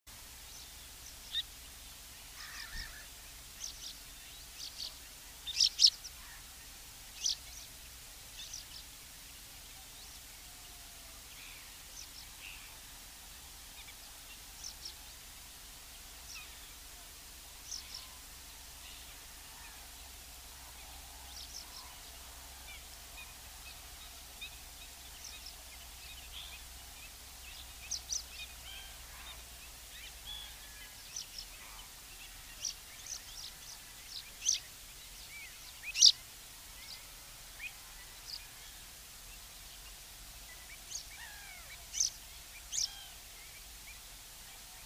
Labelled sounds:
Western Yellow Wagtail (Motacilla flava)
- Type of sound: call
- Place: salinas de bonanza, sanlúcar de barrameda, cádiz, andalucía, Spain
- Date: 2016-08-07